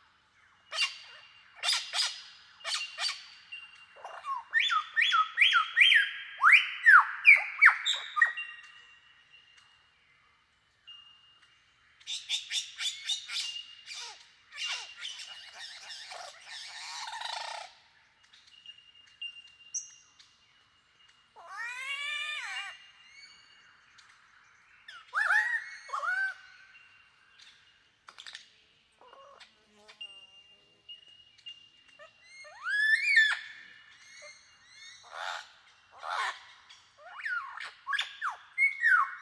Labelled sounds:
Superb Lyrebird (Menura novaehollandiae)